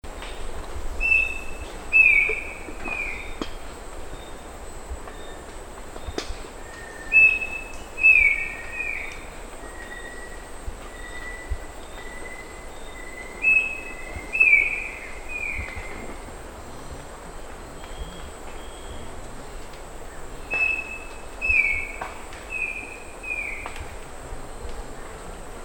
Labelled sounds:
Chestnut-backed Antbird (Poliocrania exsul)
- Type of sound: song
- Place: Pichincha, Ecuador
- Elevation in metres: 170
- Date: 2014-07-02 10:30